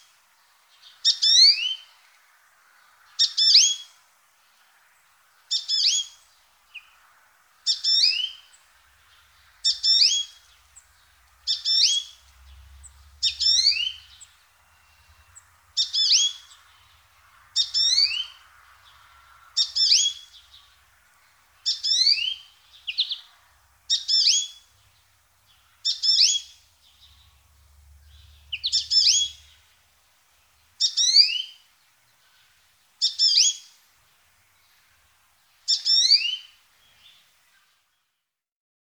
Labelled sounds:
American Goldfinch (Spinus tristis)
- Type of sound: song